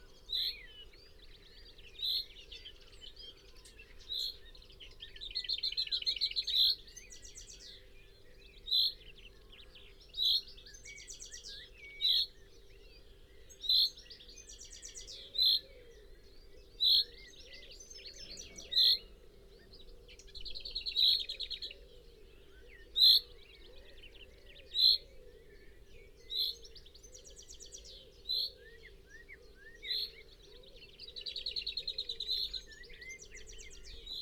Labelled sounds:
Common Chaffinch (Fringilla coelebs)
- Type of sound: call
- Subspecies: coelebs
- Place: Ryedale District, (near West Lutton), North Yorkshire, England, United Kingdom
- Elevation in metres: 100
- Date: 2019-05-01 06:23